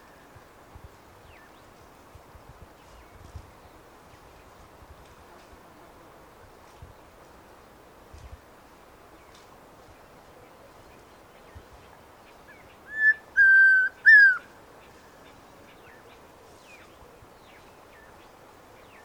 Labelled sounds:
Chestnut-crowned Antpitta (Grallaria ruficapilla)
- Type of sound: song